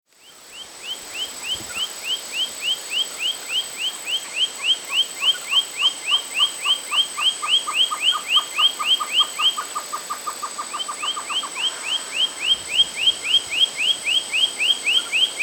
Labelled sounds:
Grey-chested Greenlet (Hylophilus semicinereus)
- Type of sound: song
- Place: Ouanary aircraft and digue, French Guiana
- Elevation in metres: 2
- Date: 2010-03-12
- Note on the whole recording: A very rare bird in French Guiana !